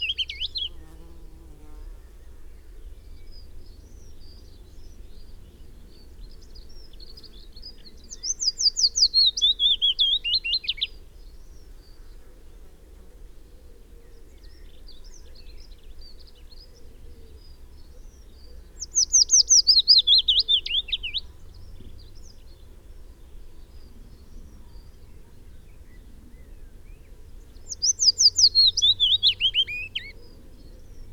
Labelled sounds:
Willow Warbler (Phylloscopus trochilus)
- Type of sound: song